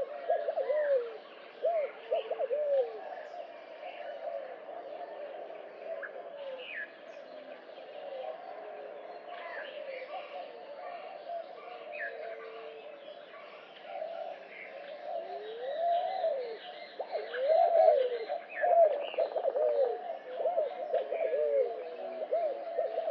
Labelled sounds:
Red-billed Pigeon (Patagioenas flavirostris)